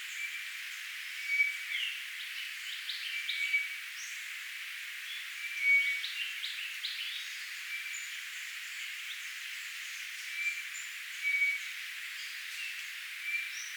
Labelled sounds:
Dark Batis (Batis crypta)
- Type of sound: call